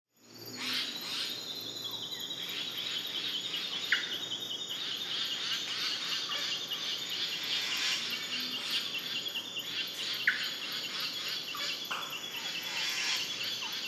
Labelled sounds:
Shining Flycatcher (Myiagra alecto)
- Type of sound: call
- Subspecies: chalybeocephala
- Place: near Marandan Weser, Batanta, Indonesia
- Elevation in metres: 30
- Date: 2019-08-24 08:00